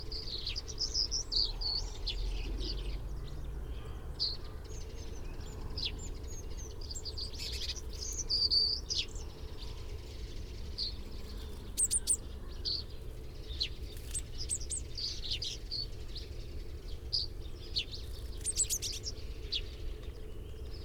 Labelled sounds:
Yellowhammer (Emberiza citrinella)
- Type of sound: call
- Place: Ryedale District (near West Lutton), North Yorkshire, England, United Kingdom
- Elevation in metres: 100
- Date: 2018-02-07 07:27